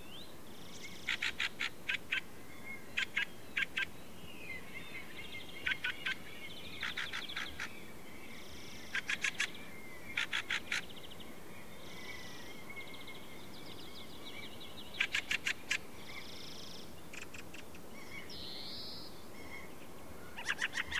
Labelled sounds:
Fieldfare (Turdus pilaris)
- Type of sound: Song